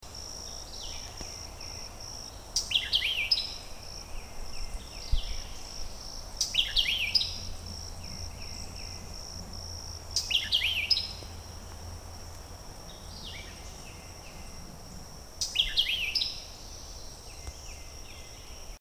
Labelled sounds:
White-eyed Vireo (Vireo griseus)
- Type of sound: duet, song
- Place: Sam Houston National Forest (near New Waverly), Walker County, Texas, United States
- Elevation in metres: 110
- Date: 2021-05-02 09:30
- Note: Two, perhaps three white-eyed vireos countersinging